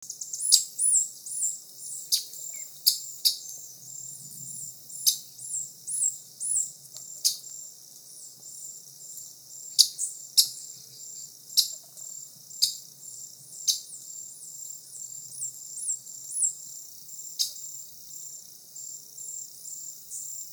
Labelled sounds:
Plain-bellied Emerald (Chrysuronia leucogaster)
- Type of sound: song
- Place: PE-035 (near Itapissuma), Itapissuma, Pernambuco, Brazil
- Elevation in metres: 10
- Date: 2020-10-15 06:30
- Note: FCF 02913